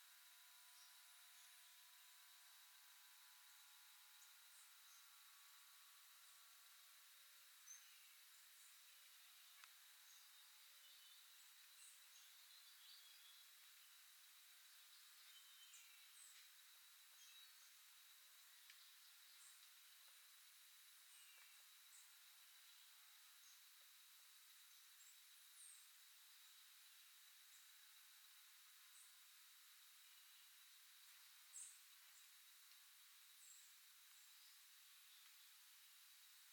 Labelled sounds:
Orange-breasted Fruiteater (Pipreola jucunda)
- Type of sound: call